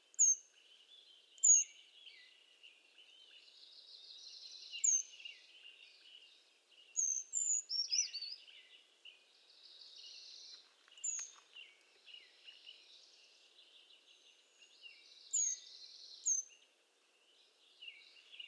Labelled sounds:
Brown Creeper (Certhia americana)